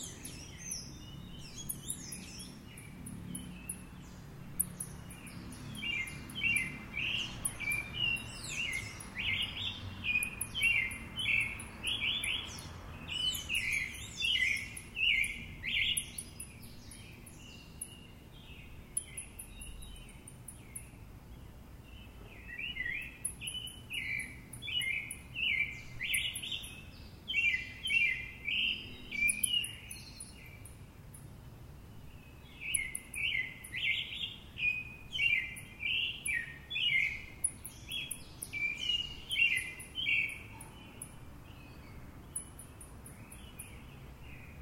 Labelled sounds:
Black-billed Thrush (Turdus ignobilis)
- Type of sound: dawn song